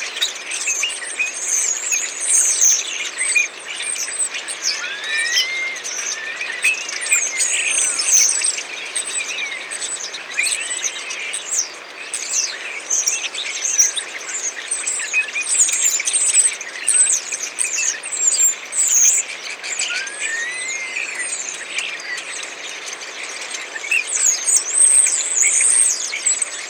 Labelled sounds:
Common Starling (Sturnus vulgaris)